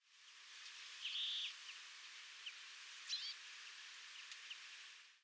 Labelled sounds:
Brambling (Fringilla montifringilla)
- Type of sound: flight call
- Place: Lège-Cap-Ferret, Gironde, Nouvelle-Aquitaine, France
- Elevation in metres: 10
- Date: 2021-11-30 12:00